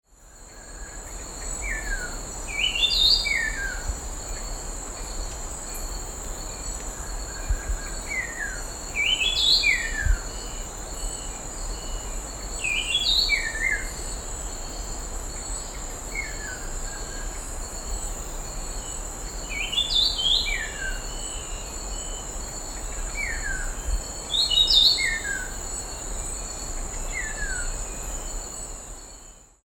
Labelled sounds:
White-breasted Wood Wren (Henicorhina leucosticta)
- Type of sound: song
- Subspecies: inornata
- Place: Esmeraldas: Playa de Oro, village and vicinity, Río Santiago, Ecuador
- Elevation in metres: 400
- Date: 1997-06-21